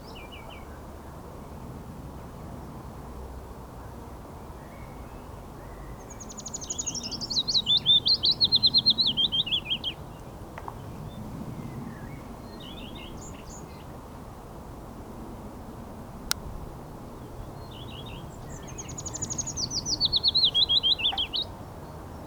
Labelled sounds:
Willow Warbler (Phylloscopus trochilus)
- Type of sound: song